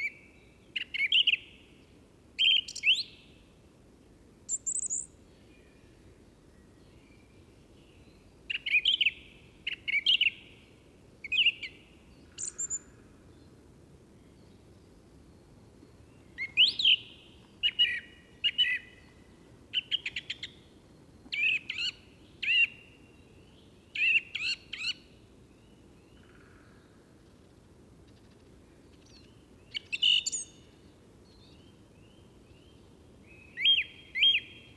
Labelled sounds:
Song Thrush (Turdus philomelos)
- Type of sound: song